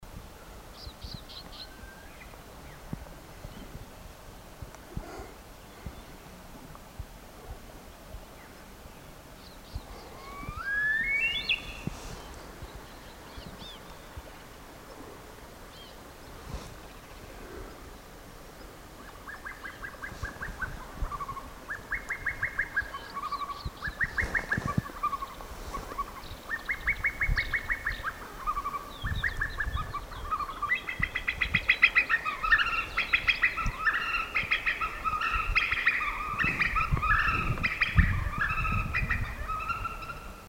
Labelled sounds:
Caspian Snowcock (Tetraogallus caspius)
- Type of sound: song
- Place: Aladağ, Adana Province, Turkey
- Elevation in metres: 950
- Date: 2011-05-21 06:30